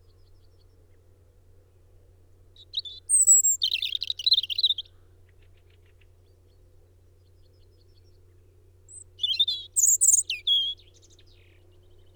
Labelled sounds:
European Robin (Erithacus rubecula)
- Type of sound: song